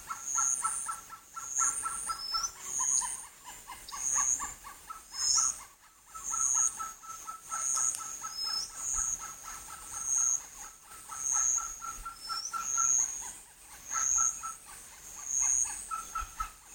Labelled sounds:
Malabar Pied Hornbill (Anthracoceros coronatus)
- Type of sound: song